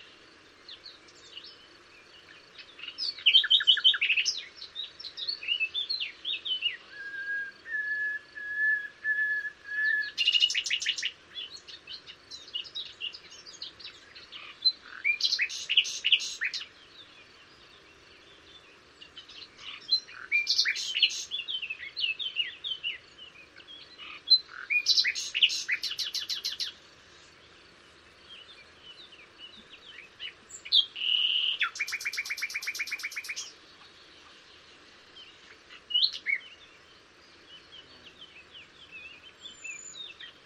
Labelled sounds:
Common Nightingale (Luscinia megarhynchos)
- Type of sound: song